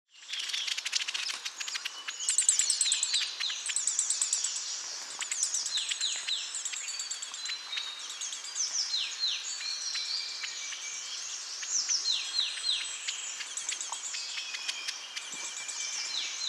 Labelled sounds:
White-tailed Nuthatch (Sitta himalayensis)
- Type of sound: call
- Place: Eagle Nest, Bompu camp area, Arrunachal Pradesh, India
- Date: 2018-04-01 09:00
- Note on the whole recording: Calls and interaction calls of two birds